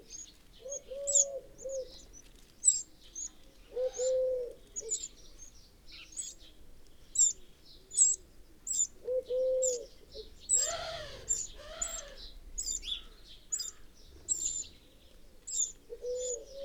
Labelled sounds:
Eurasian Wren (Troglodytes troglodytes)
- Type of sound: call